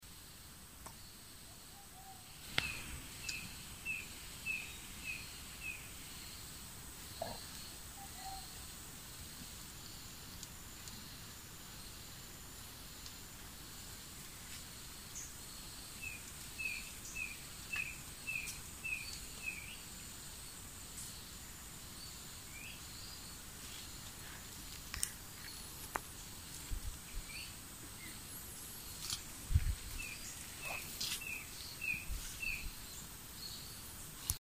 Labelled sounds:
Yellow-throated Antwren (Myrmotherula ambigua)
- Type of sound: song
- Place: Puerto Asís, Putumayo, Colombia
- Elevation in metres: 280
- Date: 2018-05-05 09:30